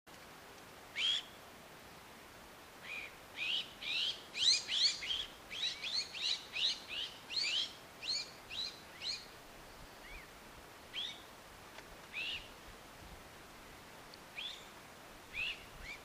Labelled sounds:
Iberian Magpie (Cyanopica cooki)
- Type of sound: call
- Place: santuario de setefilla, lora del río, sevilla, andalucía, Spain
- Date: 2015-07-01
- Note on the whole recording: El santuario consiste de una vieja ermita en las afueras del pueblo principal rodeada de varios cortados rocosos y algo de bosque mediterráneo. También hay algunas casas